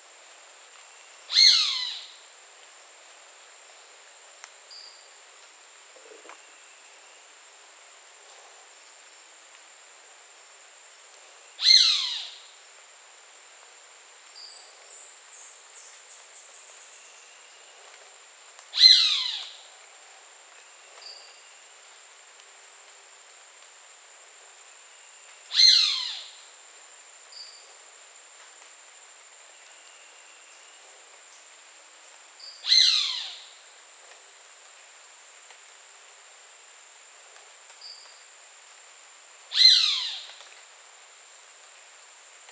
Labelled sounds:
Roadside Hawk (Rupornis magnirostris)
- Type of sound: call
- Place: Tranquilo Bay, Bocas del Toro, Panama
- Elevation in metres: 10
- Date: 2022-11-29 12:00